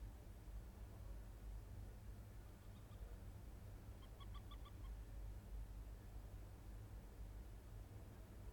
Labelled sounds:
Common Moorhen (Gallinula chloropus)
- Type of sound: nocturnal flight call
- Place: Oviedo, Asturias, Principado de Asturias, Spain
- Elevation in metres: 400
- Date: 2020-05-01 01:00